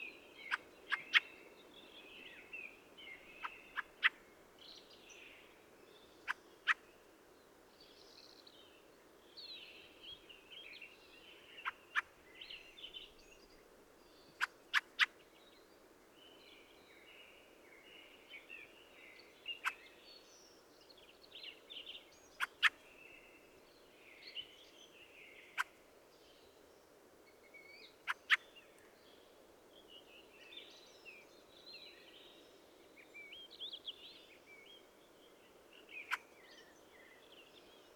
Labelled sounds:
Fieldfare (Turdus pilaris)